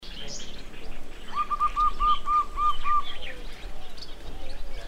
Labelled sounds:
Zebra Dove (Geopelia striata)
- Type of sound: song
- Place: Pun-Pun Organic Farm, Amphoe Mae Taeng, Chang Wat Chiang Mai, Thailand
- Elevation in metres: 380
- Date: 2016-01-19 13:00
- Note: Short burst of song from a close-range individual, perched on overhanging bamboo shoots near my living quarters on the farm